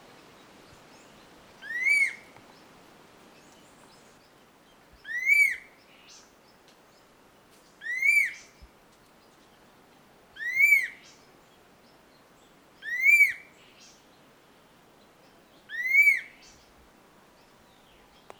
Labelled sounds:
Ochraceous Attila (Attila torridus)